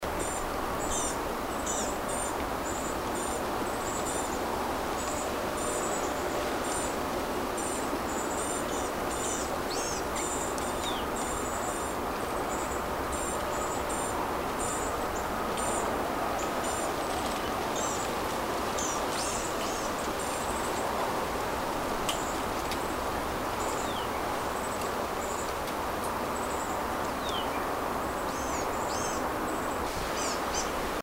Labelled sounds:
Blue-grey Gnatcatcher (Polioptila caerulea)
- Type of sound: begging call, call
- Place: Friedrich Park, San Antonio, Bexar, Texas, United States
- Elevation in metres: 380
- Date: 2013-06-27 11:30